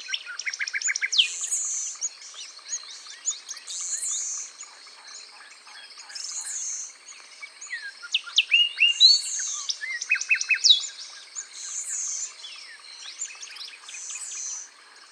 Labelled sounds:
Blue-black Grassquit (Volatinia jacarina)
- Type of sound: song